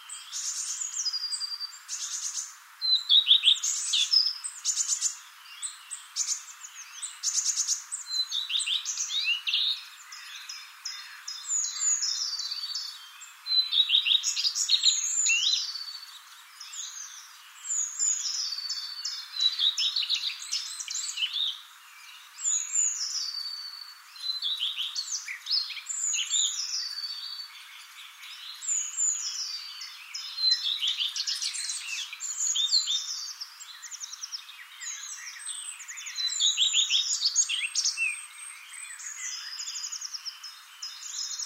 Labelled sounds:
Common Redstart (Phoenicurus phoenicurus)
- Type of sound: song